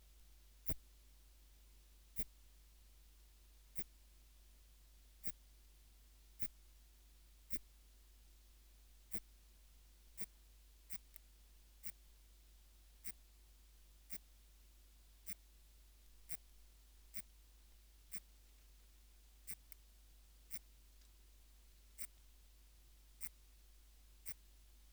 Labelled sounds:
Sickle-bearing Bush-cricket (Phaneroptera falcata)